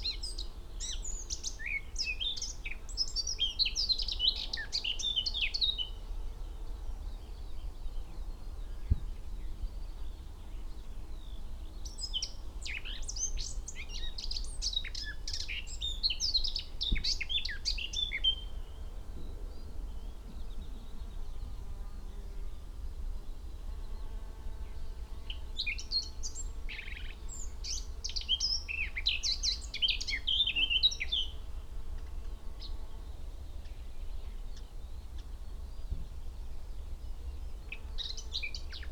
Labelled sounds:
Eurasian Blackcap (Sylvia atricapilla)
- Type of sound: song